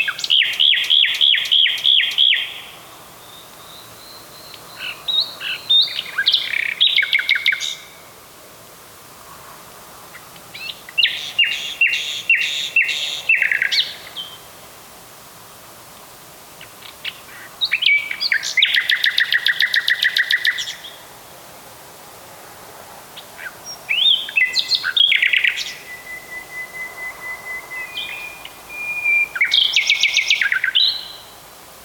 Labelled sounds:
Common Nightingale (Luscinia megarhynchos)
- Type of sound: song